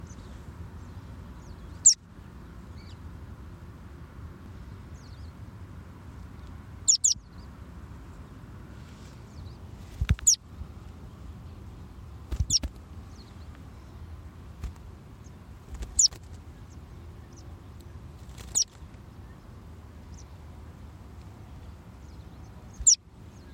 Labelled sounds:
Buff-bellied Pipit (Anthus rubescens)
- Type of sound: call
- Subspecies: japonicus
- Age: juvenile
- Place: Gaash Fields, Israel
- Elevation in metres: 30
- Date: 2019-11-30 07:00
- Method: field recording, in the hand
- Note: Ringed bird, calls were recorded while the bird was in hand